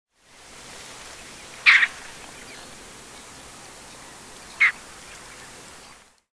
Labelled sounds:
Stilt Sandpiper (Calidris himantopus)
- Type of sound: flight call
- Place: River Lakes Conservation Area near Viera, Brevard Co, Florida, United States
- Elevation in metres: 0
- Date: 2018-11-29 09:35